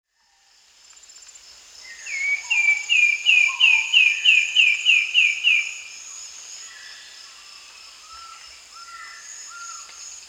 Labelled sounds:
Sooty Antbird (Percnostola fortis)
- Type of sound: song
- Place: Sabalillo, Loreto, Peru
- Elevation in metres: 100